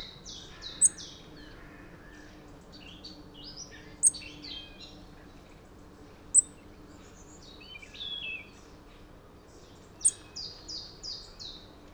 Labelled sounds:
European Robin (Erithacus rubecula)
- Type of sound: call
- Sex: male
- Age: adult
- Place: Suedsee, Laupheim, Biberach, Tübingen, Baden-Württemberg, Germany
- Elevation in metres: 500
- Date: 2023-04-14 11:30
- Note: High pitched calls a bush in a small forest. High-Pass-filtered with frequency 500 Hz and roll-off 6 dB